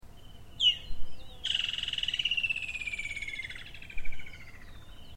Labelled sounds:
Woodland Kingfisher (Halcyon senegalensis)
- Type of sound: song
- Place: Ezemvelo NR, South Africa
- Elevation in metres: 800
- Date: 2008-12-06 09:00